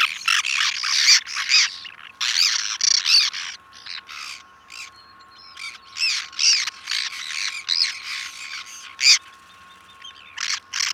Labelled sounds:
Black Tern (Chlidonias niger)
- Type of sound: call